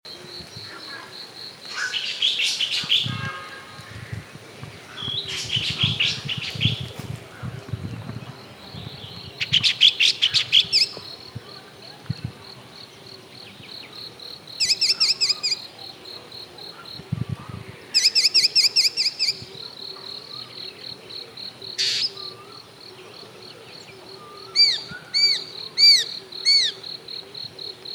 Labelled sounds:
Ashy Drongo (Dicrurus leucophaeus)
- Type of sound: song
- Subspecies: leucogenis
- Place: Yang County, Shaanxi, China
- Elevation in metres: 530
- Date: 2012-06-25 09:10
- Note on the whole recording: Same bird as on XC113226. Edge of agricultural land where there was a small wood and a few scattered trees